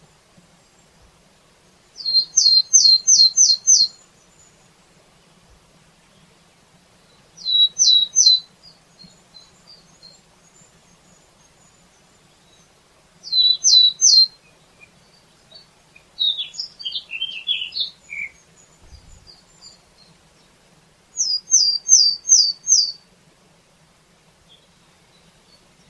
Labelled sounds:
Willow Tit (Poecile montanus)
- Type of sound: song